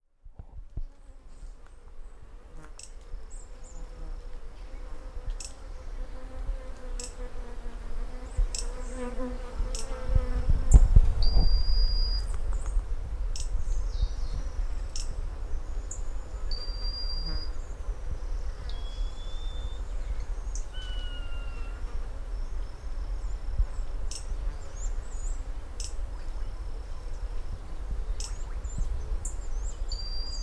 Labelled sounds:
Red-faced Crimsonwing (Cryptospiza reichenovii)
- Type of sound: song
- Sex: male
- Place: Babanki, Mezam, Northwest, Cameroon
- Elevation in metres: 2100
- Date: 2017-11-26 16:30